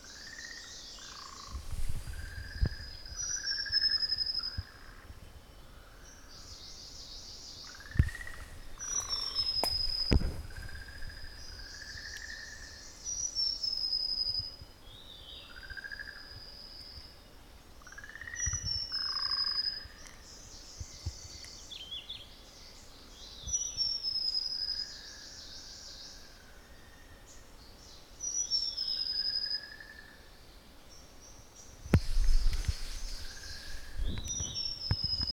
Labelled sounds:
Pygmy Flycatcher (Ficedula hodgsoni)
- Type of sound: song